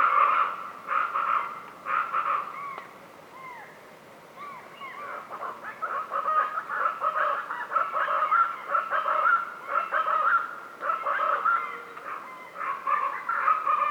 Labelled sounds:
Plain Chachalaca (Ortalis vetula)
- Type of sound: song